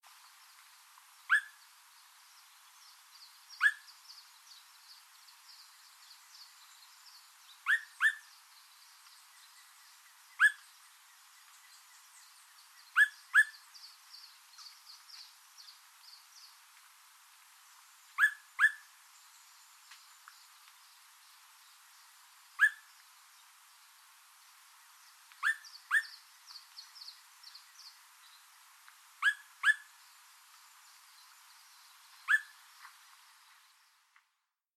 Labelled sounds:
Blackish Tapaculo (Scytalopus latrans)
- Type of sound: call
- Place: Reserva Yanacocha, Volcan Pichincha, Pichincha, Ecuador
- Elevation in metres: 3500
- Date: 2015-04-03 10:00